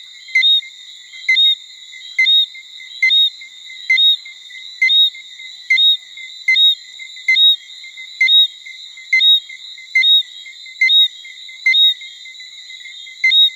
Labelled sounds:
Lesser Antillean Frog (Eleutherodactylus johnstonei)
- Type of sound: advertisement call
- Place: Castries, St Lucia
- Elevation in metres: 20
- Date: 2005-07-06 21:30